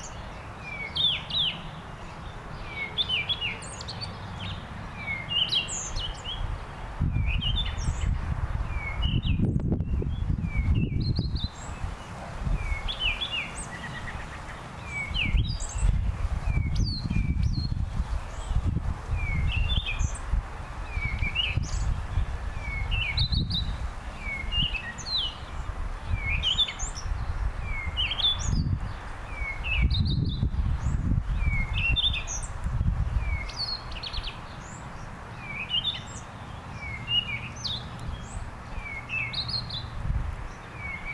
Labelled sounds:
Cape Robin-Chat (Cossypha caffra)
- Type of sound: song